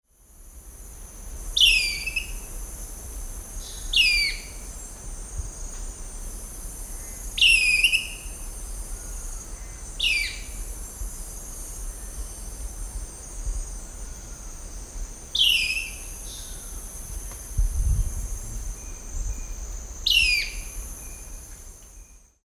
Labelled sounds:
Spotted Woodcreeper (Xiphorhynchus erythropygius)
- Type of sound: call
- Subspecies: aequatorialis
- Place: Esmeraldas: Playa de Oro, village and vicinity, Río Santiago, Ecuador
- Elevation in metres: 400
- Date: 1997-06-20